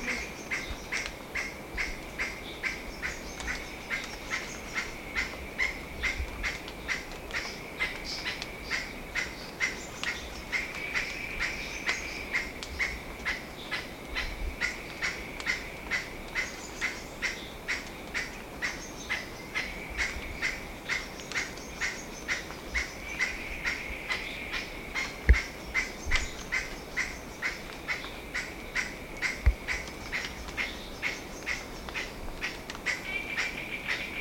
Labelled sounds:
White-throated Toucanet (Aulacorhynchus albivitta)
- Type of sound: song